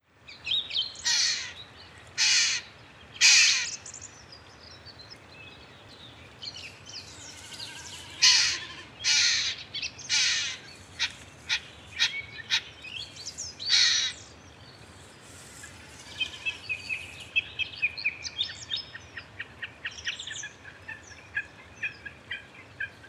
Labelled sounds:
Common Snipe (Gallinago gallinago)
- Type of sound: song
- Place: Fårskäret, Nordmaling Municipality, Västerbottens län, Sweden
- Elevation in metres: 0
- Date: 2022-05-08 05:00